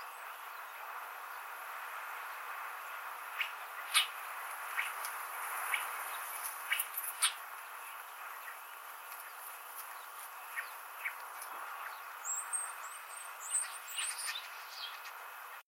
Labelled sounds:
Common Starling (Sturnus vulgaris)
- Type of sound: call